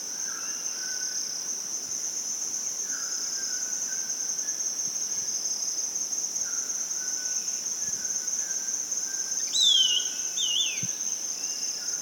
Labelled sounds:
Ringed Antpipit (Corythopis torquatus)
- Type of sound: song